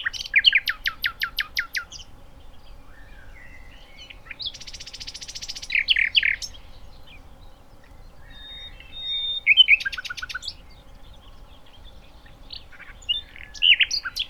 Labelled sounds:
Common Nightingale (Luscinia megarhynchos)
- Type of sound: song